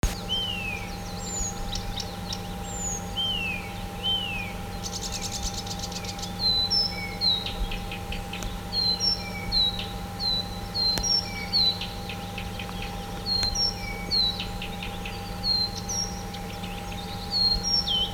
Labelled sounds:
Blyth's Reed Warbler (Acrocephalus dumetorum)
- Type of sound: song
- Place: Telavåg, Øygarden kommune, Vestland, Norway
- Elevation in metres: 10
- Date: 2020-06-17 02:00